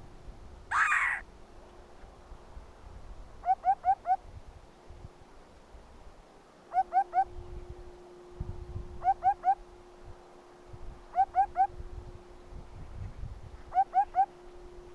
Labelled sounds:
Eurasian Hoopoe (Upupa epops)
- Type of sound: call